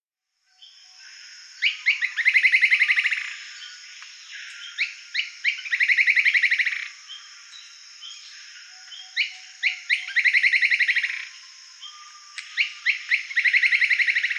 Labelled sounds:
Brown-rumped Foliage-gleaner (Automolus melanopezus)